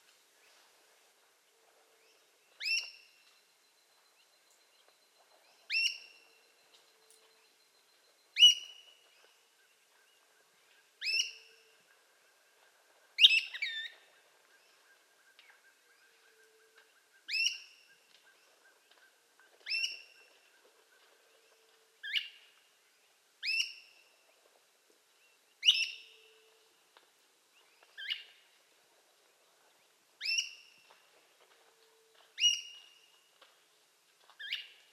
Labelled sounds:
Nutting's Flycatcher (Myiarchus nuttingi)